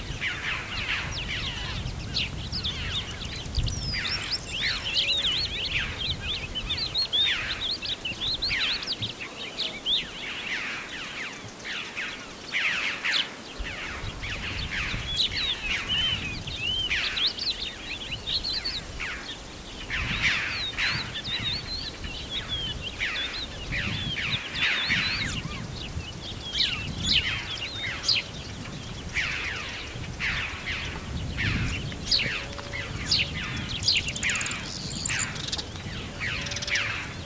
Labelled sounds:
Red-billed Chough (Pyrrhocorax pyrrhocorax)
- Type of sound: call, flight call
- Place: Campiña Sur (near Llera), Badajoz, Extremadura, Spain
- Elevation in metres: 380
- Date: 2020-05-29 11:00